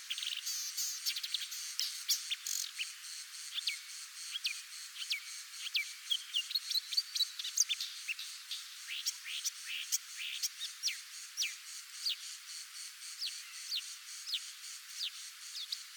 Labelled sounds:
Marsh Warbler (Acrocephalus palustris)
- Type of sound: song